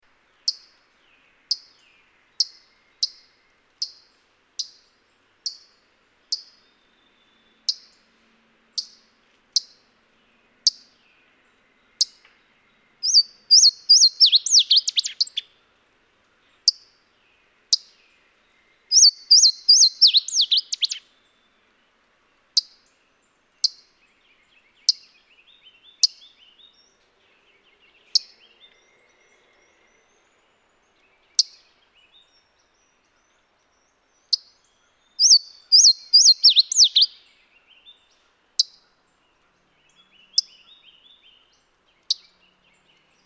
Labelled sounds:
Louisiana Waterthrush (Parkesia motacilla)
- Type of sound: call, song
- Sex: male
- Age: adult
- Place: Silver Springs State Park, Kendall County, Illinois, United States
- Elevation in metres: 200
- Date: 2021-05-01 06:46